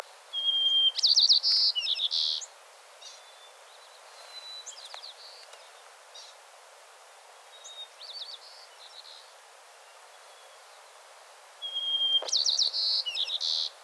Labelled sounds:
White-crowned Sparrow (Zonotrichia leucophrys)
- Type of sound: song
- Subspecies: oriantha
- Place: Santa Barabara Ridge, Taos County, New Mexico, United States
- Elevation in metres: 3700
- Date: 2014-07-05 10:50
- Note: Recorded with Olympus LS-11, internal mic. Wind below 500 Hz filtered out with Audacity